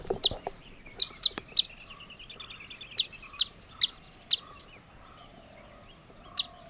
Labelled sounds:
Wood Sandpiper (Tringa glareola)
- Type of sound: call, flight call
- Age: adult
- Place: Ezhome wetlands, India
- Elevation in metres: 0
- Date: 2023-01-28 08:22